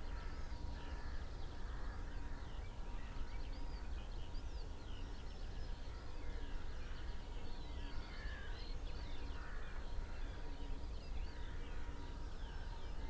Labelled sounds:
Carrion Crow (Corvus corone)